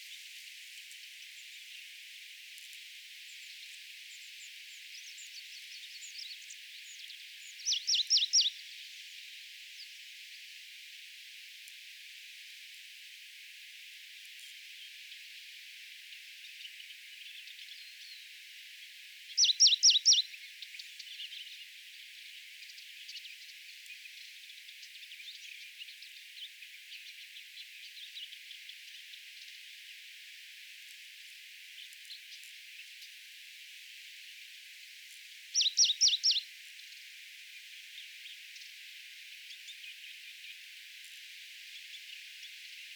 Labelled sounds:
Dusky Warbler (Phylloscopus fuscatus)
- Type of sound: song